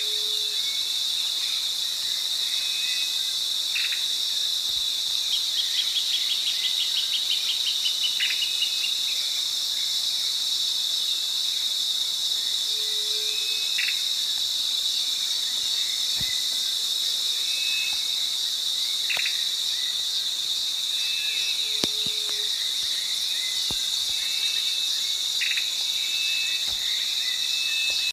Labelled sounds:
Ochre-faced Tody-Flycatcher (Poecilotriccus plumbeiceps)
- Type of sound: call